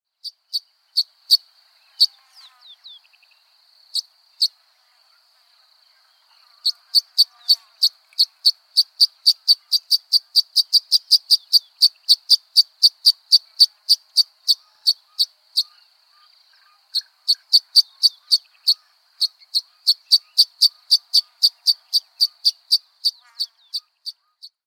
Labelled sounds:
Long-tailed Widowbird (Euplectes progne)
- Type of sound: fly
- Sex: male
- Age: adult
- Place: City of Matlosana (near Dominion Reefs), Southern DC, North West, South Africa
- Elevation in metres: 1500
- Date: 2021-01-23 07:00
- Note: Perched on top of bush calling to females